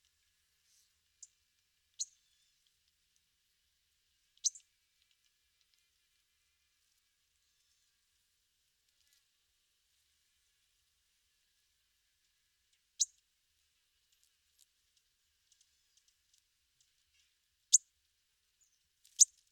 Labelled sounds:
Virginia's Warbler (Leiothlypis virginiae)
- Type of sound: call